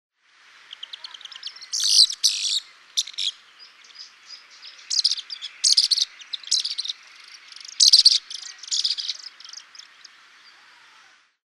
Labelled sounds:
Pied Kingfisher (Ceryle rudis)
- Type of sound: call
- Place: Serrekunda, Kanifing Municipal Council, Banjul, Gambia
- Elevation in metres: 0
- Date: 2018-06-26 18:00